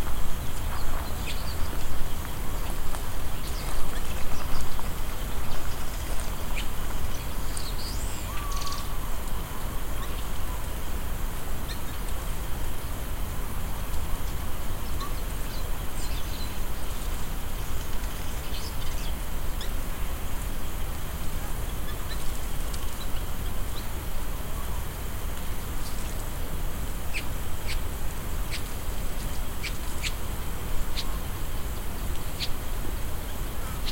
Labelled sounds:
Village Weaver (Ploceus cucullatus)